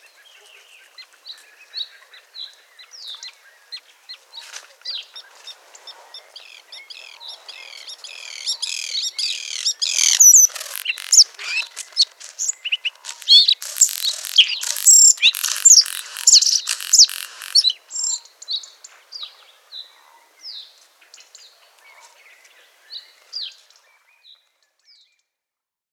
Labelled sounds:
Bluethroat (Luscinia svecica)